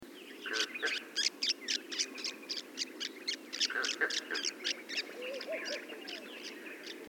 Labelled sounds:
Rock Martin (Ptyonoprogne fuligula)
- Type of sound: song
- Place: Ain Hamran, Oman
- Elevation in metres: 50
- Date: 2010-01-31 07:00
- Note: Birds een